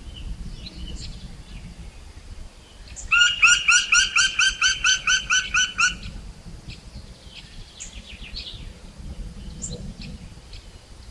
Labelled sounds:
Black Woodpecker (Dryocopus martius)
- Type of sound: song